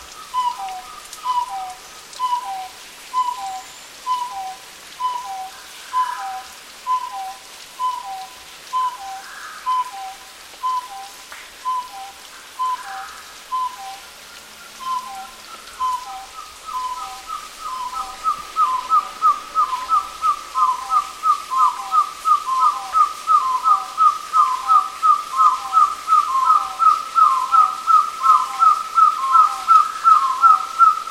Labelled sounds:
Red-breasted Partridge (Arborophila hyperythra)
- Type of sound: song
- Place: Mount Kinabalu, Jalan Kinabalu, Sabah, Malaysia
- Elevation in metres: 1800
- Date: 2013-08-16 10:30
- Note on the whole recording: A group of five or six birds on either side of the street so I swung the mic back and forth a bit as one was up the hill and the other on the downslope and I was in the middle of the road